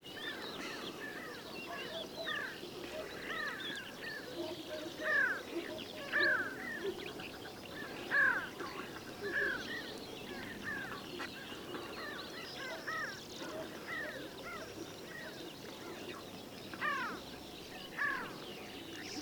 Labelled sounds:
Pin-tailed Sandgrouse (Pterocles alchata)
- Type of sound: call
- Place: Trujillo, Cáceres, Extremadura, Spain
- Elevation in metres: 500
- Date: 2013-04-04 17:49